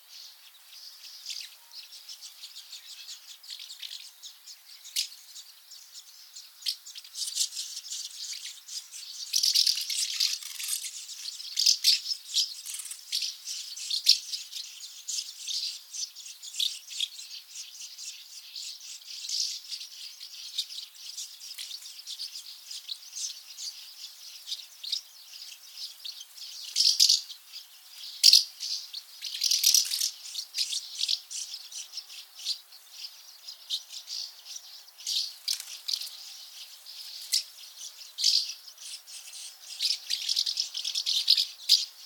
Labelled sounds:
Common House Martin (Delichon urbicum)